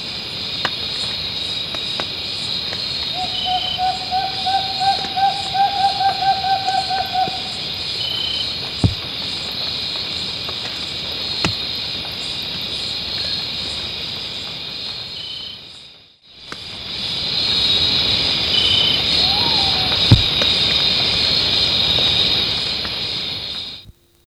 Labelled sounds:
Rufescent Screech Owl (Megascops ingens)
- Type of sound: call